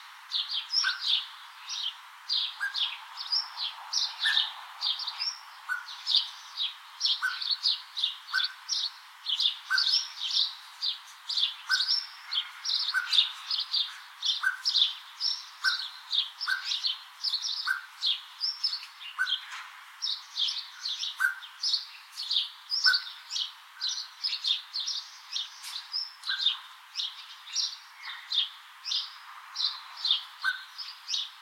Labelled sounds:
Common Blackbird (Turdus merula)
- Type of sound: call